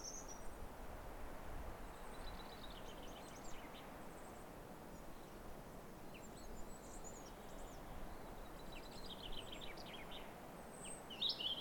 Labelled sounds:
European Robin (Erithacus rubecula)
- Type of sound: song